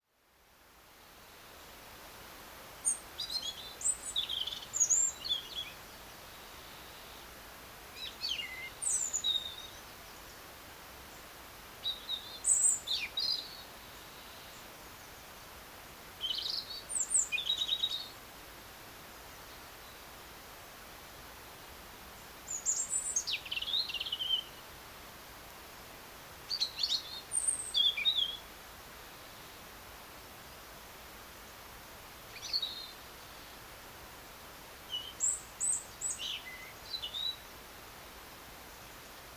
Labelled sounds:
European Robin (Erithacus rubecula)
- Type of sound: subsong
- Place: Córdoba, Córdoba, Andalucía, Spain
- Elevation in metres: 130
- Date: 2023-11-20